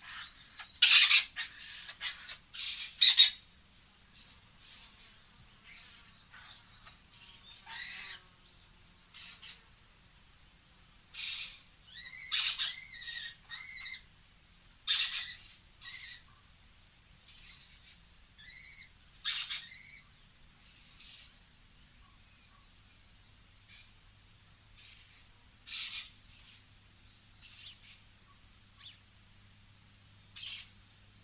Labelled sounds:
Lesser Kestrel (Falco naumanni)